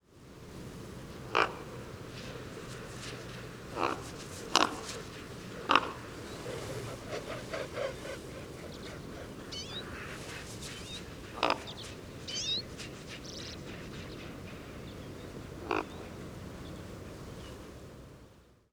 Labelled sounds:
Northern Raven (Corvus corax)
- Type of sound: flight call
- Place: Isle of Skye Quarry, Holmfirth, West Yorkshire, England, United Kingdom
- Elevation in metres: 440
- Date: 2023-10-15 08:13